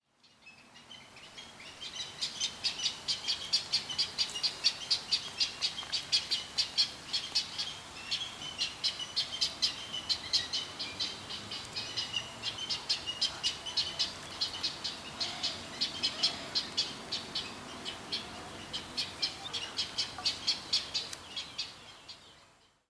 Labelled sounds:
Western Cattle Egret (Bubulcus ibis)
- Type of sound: begging call
- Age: juvenile
- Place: Villa Vomano, TE, Italy
- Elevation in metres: 160
- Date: 2018-06-30 11:00
- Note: Mixed colony on willow trees with Night herons and Little egrets. Actually I couldn't see the begging bird but there were four adults Cattle egret very close on the same tree, Little egrets with begging youngster were on a different tree rather distant. A quick search on XC didn't help because the two begging calls sound pretty similar, at least to my ear